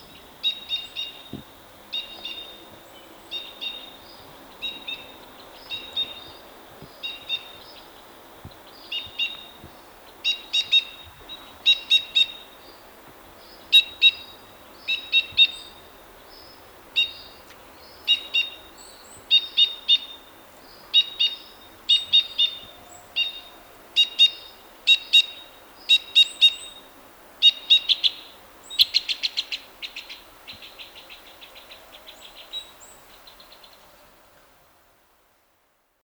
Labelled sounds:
Two-barred Crossbill (Loxia leucoptera)